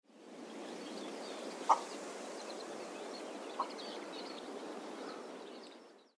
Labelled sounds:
Eurasian Bittern (Botaurus stellaris)
- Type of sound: flight call
- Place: Rode Pad k2, Meijendel, Wassenaar, ZH, Netherlands
- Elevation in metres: 4
- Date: 2012-06-05 05:15
- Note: Two soft calls while flying low overhead from the direction of a booming male. Female? Estimated height 15-20 m. Recording slightly amplified. [52.128, 4.316]